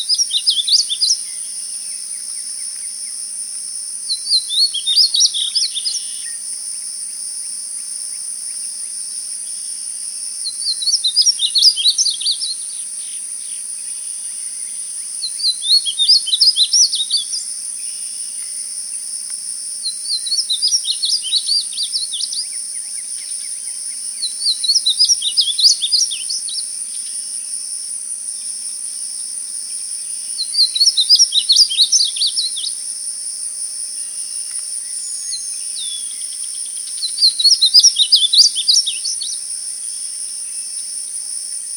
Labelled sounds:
Painted Bunting (Passerina ciris)
- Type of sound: song